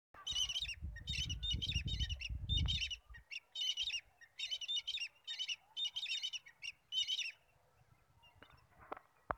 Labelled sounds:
Shelley's Francolin (Scleroptila shelleyi)
- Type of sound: song
- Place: kwakilusu, oloitoktok, Kenya
- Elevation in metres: 1400
- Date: 2019-05-07 18:38
- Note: 3 birds calling near the road in an open field